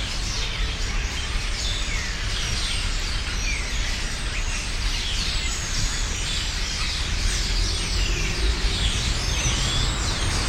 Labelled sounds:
Spotless Starling (Sturnus unicolor)